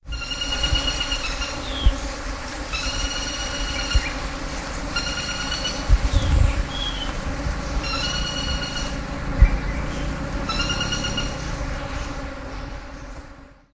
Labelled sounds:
Greater Flameback (Chrysocolaptes guttacristatus)
- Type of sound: call
- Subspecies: guttacristatus
- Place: Kalaw, Taunggyi, Shan, Myanmar
- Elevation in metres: 1400
- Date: 2012-12-14 14:00